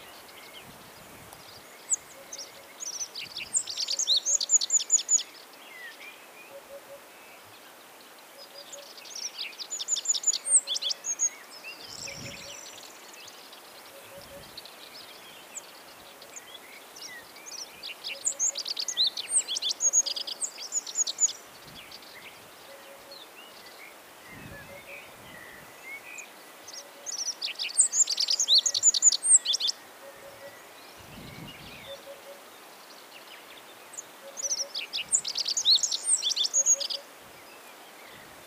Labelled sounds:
Rock Bunting (Emberiza cia)
- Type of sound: song